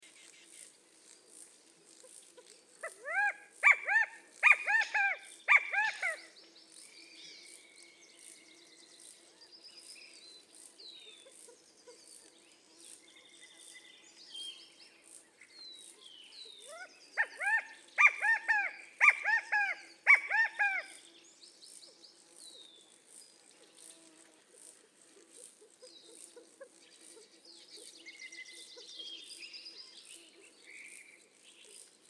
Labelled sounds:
California Quail (Callipepla californica)
- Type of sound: call
- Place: Sand Creek Rd, Colusa County, California, United States
- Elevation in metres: 170
- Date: 2024-04-25 09:18